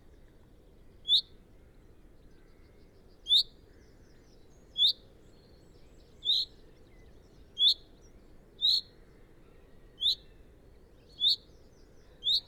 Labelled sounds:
Common Chaffinch (Fringilla coelebs)
- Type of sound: call